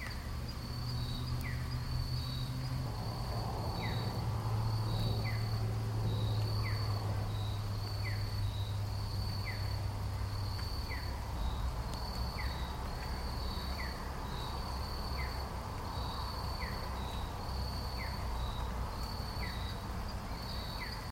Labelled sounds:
Barred Forest Falcon (Micrastur ruficollis)
- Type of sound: song